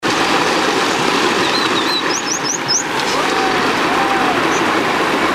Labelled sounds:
Brown Dipper (Cinclus pallasii)
- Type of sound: song
- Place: Nainital, Uttarakhand, India
- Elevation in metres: 1400
- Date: 2012-10-31 10:00